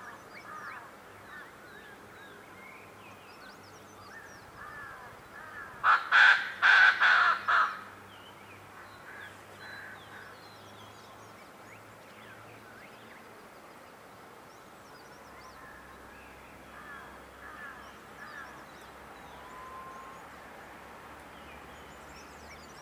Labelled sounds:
Koklass Pheasant (Pucrasia macrolopha)
- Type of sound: call